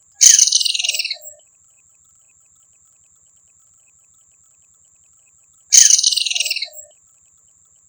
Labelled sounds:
Belted Kingfisher (Megaceryle alcyon)
- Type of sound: aberrant, song
- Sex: male
- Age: adult
- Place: Infantil Paseo Monseñor Iturriza Park (near Coro), Miranda, Falcón, Venezuela
- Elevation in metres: 10
- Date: 2020-12-29 10:00